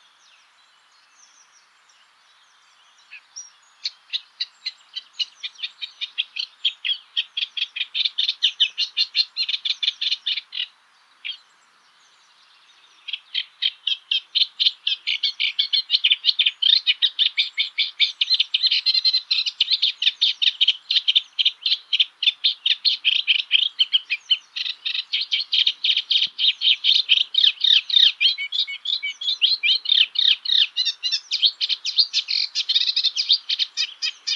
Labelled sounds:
Eurasian Reed Warbler (Acrocephalus scirpaceus)
- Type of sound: song